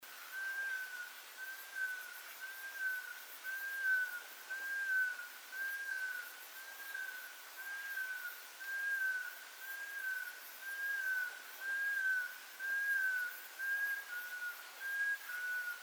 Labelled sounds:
Barred Long-tailed Cuckoo (Cercococcyx montanus)
- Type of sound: song
- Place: Rubanda, Kabale, Western Region, Uganda
- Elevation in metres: 2400
- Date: 2015-02-26 05:41
- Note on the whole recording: Presumably same individual as in XC235890. Habitat: garden, fields, primary montane forest